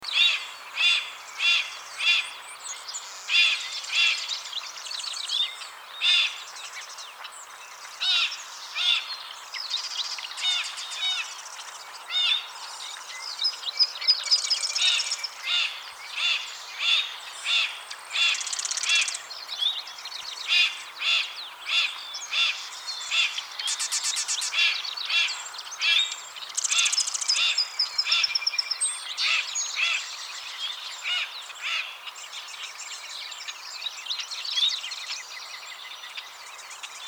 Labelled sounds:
Ridgway's Rail (Rallus obsoletus)
- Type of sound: call
- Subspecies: levipes
- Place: Upper Newport Bay Nature Preserve, Orange County, California, United States
- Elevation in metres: 0
- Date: 2015-05-17 06:20